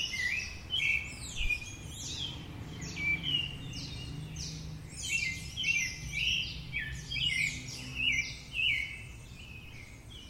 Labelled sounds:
Black-billed Thrush (Turdus ignobilis)
- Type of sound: dawn song